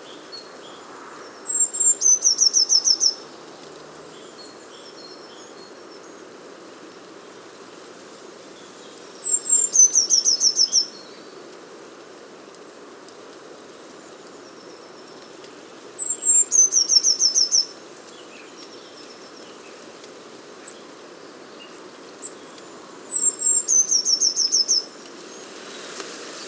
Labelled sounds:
Eurasian Blue Tit (Cyanistes caeruleus)
- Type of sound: song